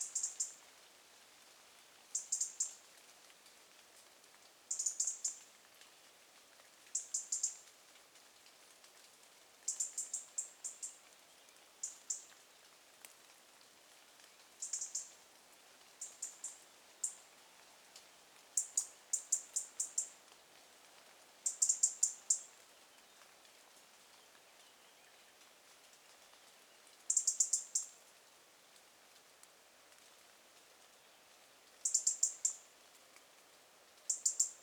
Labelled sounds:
European Robin (Erithacus rubecula)
- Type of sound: call